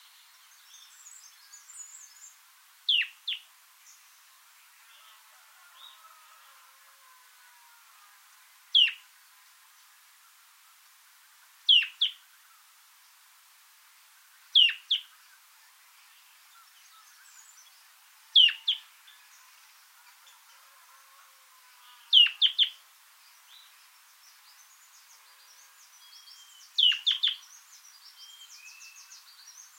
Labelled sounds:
Rufous-breasted Antpitta (Grallaricula leymebambae)
- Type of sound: call
- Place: Rio Chido Trail, San Lorenzo, Peru
- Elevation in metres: 3000
- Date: 2015-06-18 07:30